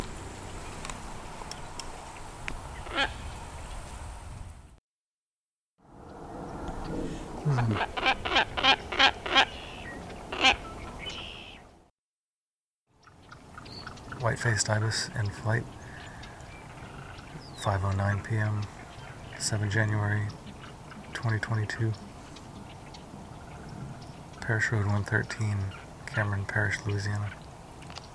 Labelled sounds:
White-faced Ibis (Plegadis chihi)
- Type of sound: flight call
- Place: Par Rd 113, Cameron Parish, Louisiana, United States
- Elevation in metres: 1
- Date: 2022-01-07 17:09
- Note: 2 cuts from same bird, in flight